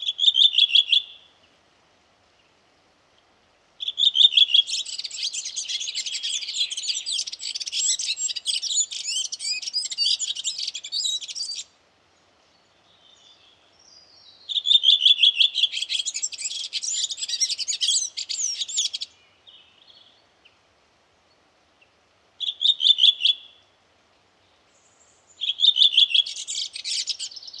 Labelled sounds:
Redwing (Turdus iliacus)
- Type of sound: song